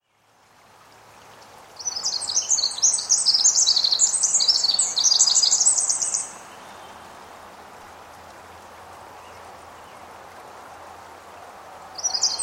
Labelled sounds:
Pacific Wren (Troglodytes pacificus)
- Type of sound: song
- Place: Lewis and Clark State Park, Lewis County, Washington, United States
- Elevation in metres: 130
- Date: 2017-06-24 08:30
- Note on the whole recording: No modification (finally worked out settings on my recorder). Bird singing about 5-6 meters up above my head in a sparsely twiggy, mostly-dead deciduous tree (unusual for Pacific Wrens to do). Early in morning, temps approaching 70F, but cooler in the forest (maybe 50-60F). Thick mixed forest all around, with tall old-growth evergreens dominant, and smaller maples and other deciduous trees present. Bird (presumed male) was singing over a small brook near the side of a hill. Sunny, clear skies